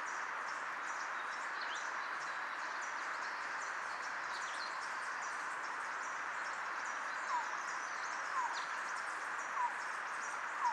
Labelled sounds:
Resplendent Quetzal (Pharomachrus mocinno)
- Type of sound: song